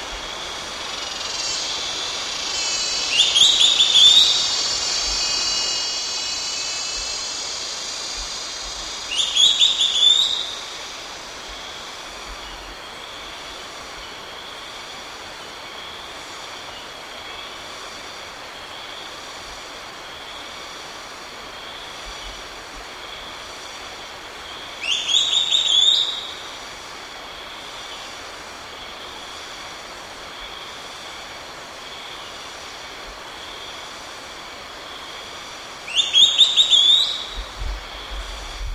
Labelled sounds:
Piping Crow (Corvus typicus)
- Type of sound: call